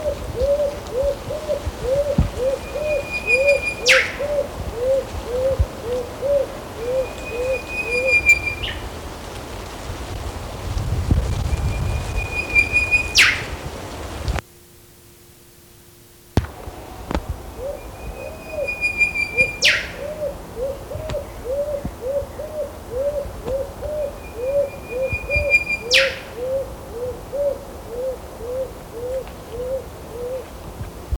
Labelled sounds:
Tongan Whistler (Pachycephala jacquinoti)
- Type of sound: song